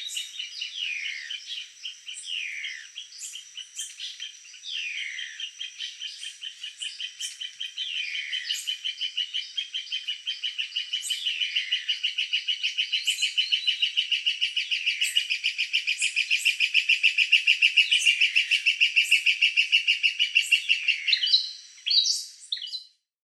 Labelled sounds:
Tawny-winged Woodcreeper (Dendrocincla anabatina)
- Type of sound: song